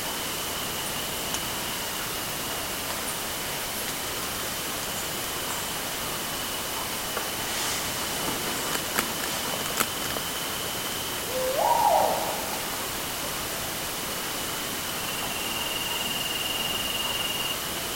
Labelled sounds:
African Wood Owl (Strix woodfordii)
- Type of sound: call